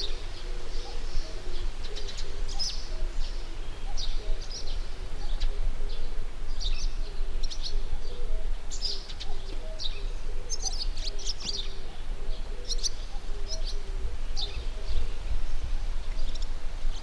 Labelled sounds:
Barn Swallow (Hirundo rustica)